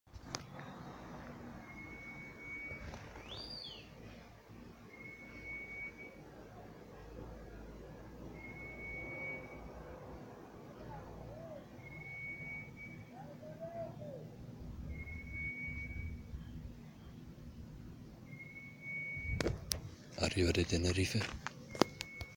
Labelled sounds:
Bicolored Antpitta (Grallaria rufocinerea)
- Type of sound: call
- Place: Tenerife, Valle del Cauca, Colombia
- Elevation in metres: 2800
- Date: 2018-02-17 12:00